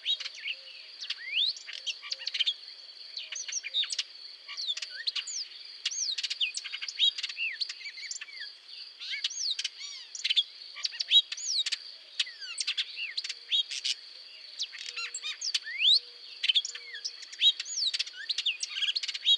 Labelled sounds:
Hooded Oriole (Icterus cucullatus)